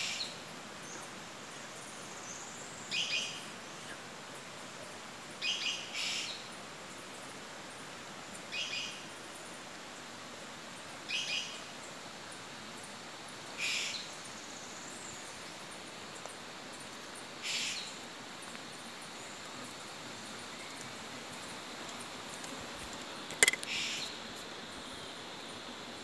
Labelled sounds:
Azure-hooded Jay (Cyanolyca cucullata)
- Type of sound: call